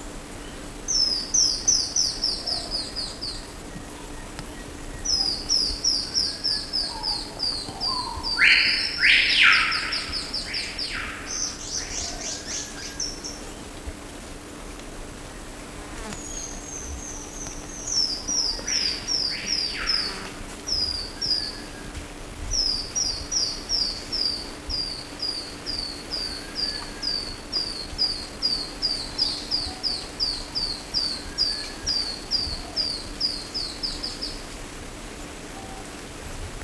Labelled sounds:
White-eyed Stipplethroat (Epinecrophylla leucophthalma)
- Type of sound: call